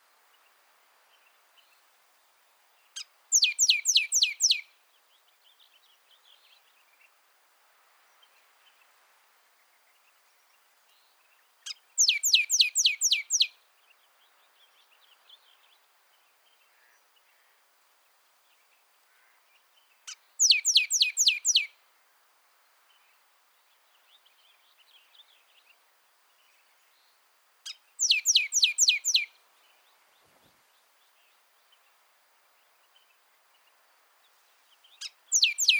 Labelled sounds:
Canyon Towhee (Melozone fusca)
- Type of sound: song